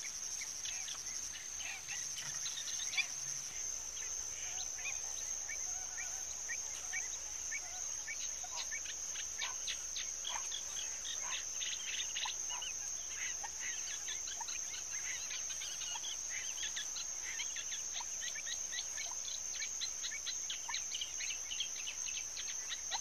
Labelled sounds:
Eurasian Reed Warbler (Acrocephalus scirpaceus)